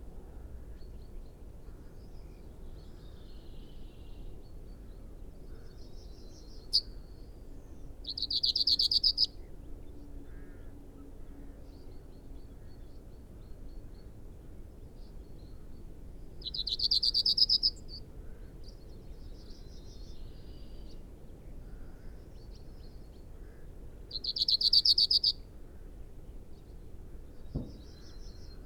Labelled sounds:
Yellowhammer (Emberiza citrinella)